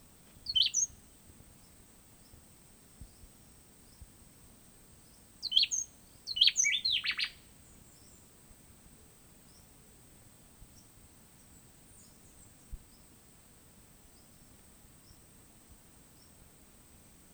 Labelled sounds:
Bay Wren (Cantorchilus nigricapillus)
- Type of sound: song